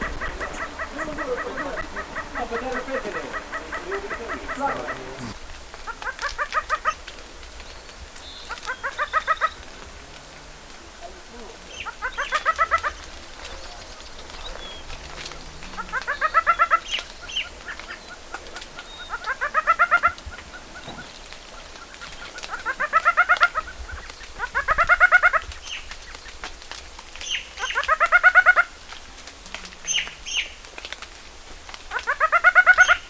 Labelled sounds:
Utcubamba Tapaculo (Scytalopus intermedius)
- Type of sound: song
- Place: Calla Calla pass, Leymebamba, Peru
- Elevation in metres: 3600
- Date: 2014-05-17 07:30